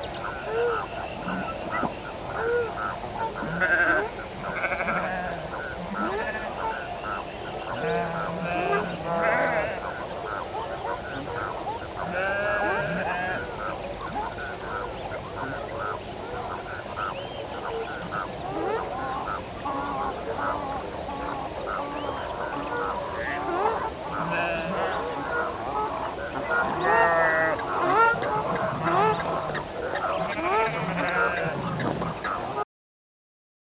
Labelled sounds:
Blue Korhaan (Eupodotis caerulescens)
- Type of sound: call